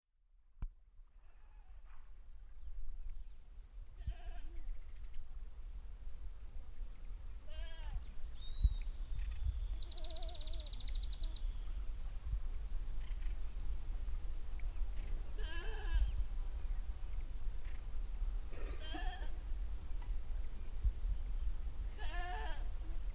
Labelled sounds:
Piura Chat-Tyrant (Ochthoeca piurae)
- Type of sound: call
- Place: 5km west of Abra Porculla, Lambayeque, Peru
- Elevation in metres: 1600
- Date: 2008-10-16 09:00
- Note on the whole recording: sheep noise in background